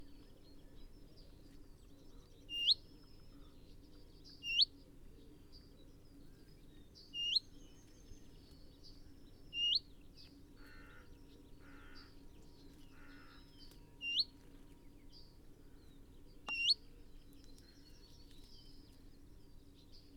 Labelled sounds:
Willow Warbler (Phylloscopus trochilus)
- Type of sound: call
- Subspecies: trochilus
- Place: Ryedale District (near West Heslerton), North Yorkshire, England, United Kingdom
- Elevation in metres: 170
- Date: 2018-07-12 05:30